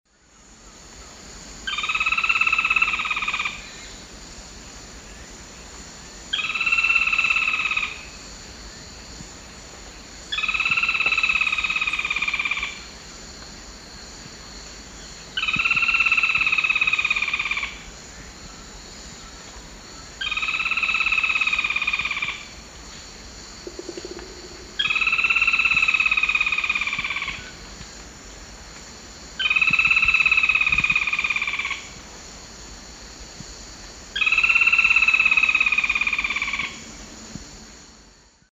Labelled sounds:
Olive-backed Foliage-gleaner (Automolus infuscatus)
- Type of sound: song
- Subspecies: infuscatus
- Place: Orellana: 'Maxus' road km 37 (27 km SSE Pompeya), Ecuador
- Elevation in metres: 275